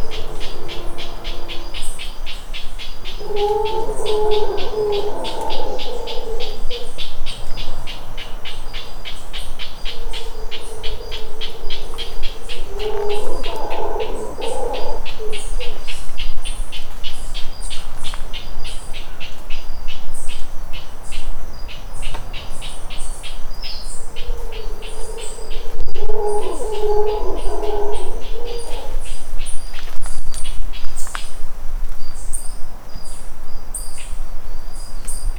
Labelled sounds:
House Wren (Troglodytes aedon)
- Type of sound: song